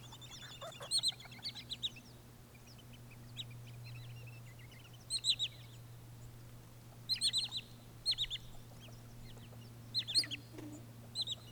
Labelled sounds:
Wood Sandpiper (Tringa glareola)